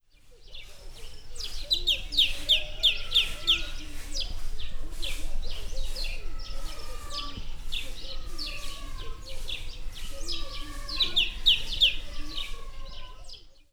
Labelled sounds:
Splendid Sunbird (Cinnyris coccinigastrus)
- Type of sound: song
- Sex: male
- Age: adult
- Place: New Tafo Akyem, Abuakwa North, Eastern Region, Ghana
- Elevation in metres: 190
- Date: 2023-08-20 06:00
- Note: Male singing from wires before dropping down into garden below